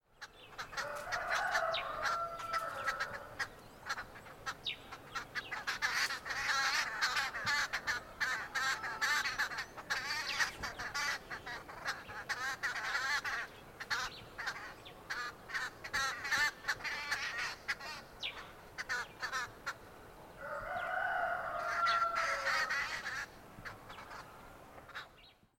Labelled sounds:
Arrow-marked Babbler (Turdoides jardineii)
- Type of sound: call
- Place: Karanga River Drive, Moshi Urban, Kilimanjaro Region, Tanzania
- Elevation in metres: 950
- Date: 2019-02-14 07:00
- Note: Small group calling from dense hedge